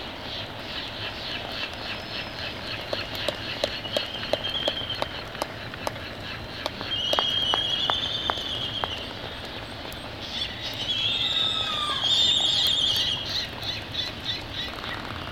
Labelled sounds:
Laysan Albatross (Phoebastria immutabilis)